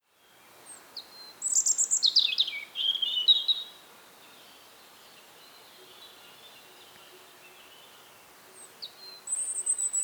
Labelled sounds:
European Robin (Erithacus rubecula)
- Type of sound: song
- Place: Lavigerie, Cantal, Auvergne-Rhône-Alpes, France
- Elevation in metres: 1400
- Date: 2017-05-24 10:15
- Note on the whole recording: High-pass filtered (1750Hz, 6dB)